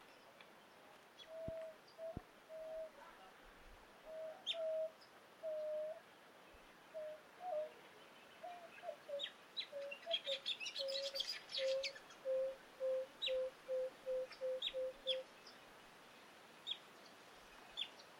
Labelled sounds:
Black-billed Wood Dove (Turtur abyssinicus)
- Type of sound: song